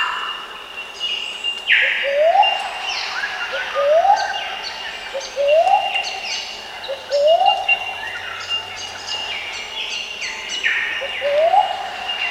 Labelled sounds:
Brown Cuckoo-Dove (Macropygia phasianella)
- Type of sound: call